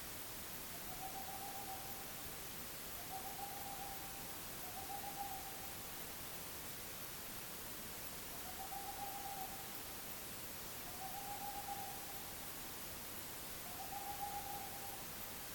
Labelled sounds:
Boreal Owl (Aegolius funereus)